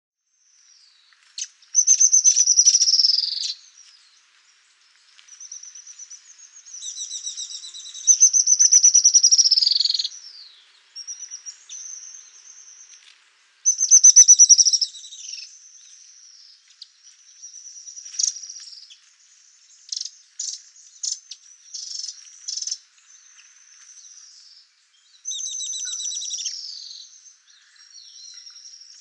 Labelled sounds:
Yellow-throated Fulvetta (Schoeniparus cinereus)
- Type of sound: call, song
- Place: Eagle Nest, Bompu camp area, Arrunachal Pradesh, India
- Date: 2018-03-31 15:00